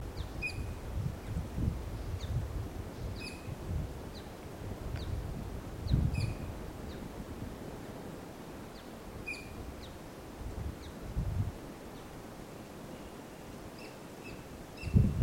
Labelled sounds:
Kadavu Honeyeater (Meliphacator provocator)
- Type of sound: call
- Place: Vunisea Airstrip, Kadavu, Fiji
- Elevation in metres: 50
- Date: 2011-04-13